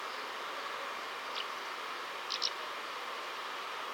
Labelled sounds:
Common House Martin (Delichon urbicum)
- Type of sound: flight call
- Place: Plaça Vila VNG - Catalunya, Spain
- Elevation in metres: 20
- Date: 2021-03-27 07:10